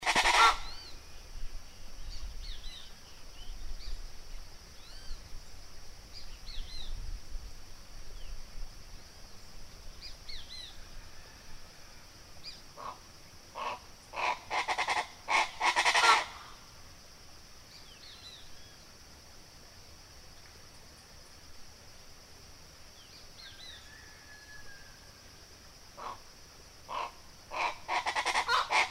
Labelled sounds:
Colombian Chachalaca (Ortalis columbiana)
- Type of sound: song
- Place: Copacabana, Antioquia, Colombia
- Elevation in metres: 2000
- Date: 2016-01-29 08:20
- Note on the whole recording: Dos individuos